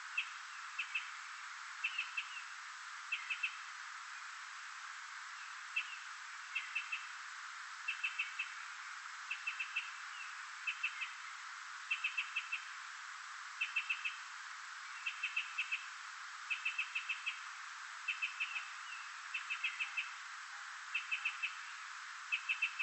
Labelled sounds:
Red Crossbill (Loxia curvirostra)
- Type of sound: call